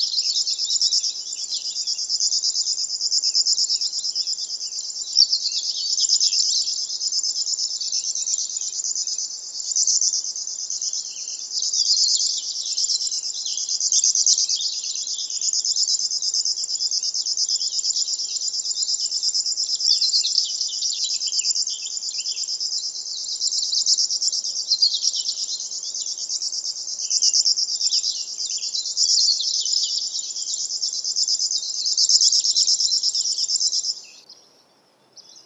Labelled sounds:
River Warbler (Locustella fluviatilis)
- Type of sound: song